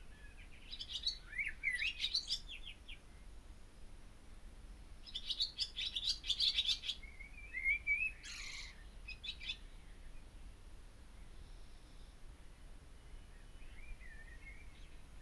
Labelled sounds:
Barn Swallow (Hirundo rustica)